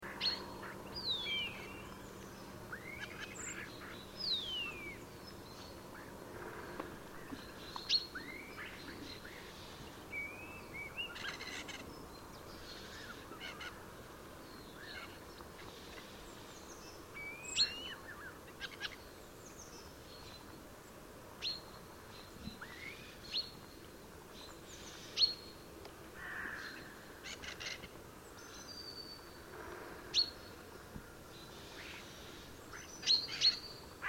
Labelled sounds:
Common Starling (Sturnus vulgaris)
- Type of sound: call, song
- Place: Saint-Albin-de-Vaulserre, Isère, Auvergne-Rhône-Alpes, France
- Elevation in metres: 320
- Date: 2019-01-01 09:00
- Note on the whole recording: Imitation de sons électroniques